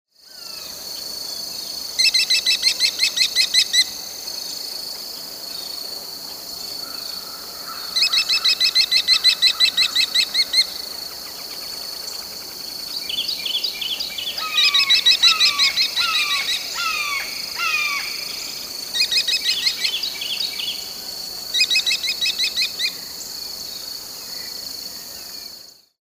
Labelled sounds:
American Kestrel (Falco sparverius)
- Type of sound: flight call
- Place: River Lakes Conservation Area near Viera, Brevard Co, Florida, United States
- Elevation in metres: 0
- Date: 2016-10-31 07:58